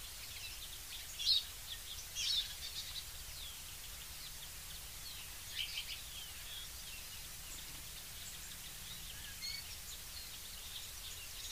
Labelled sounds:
Common Linnet (Linaria cannabina)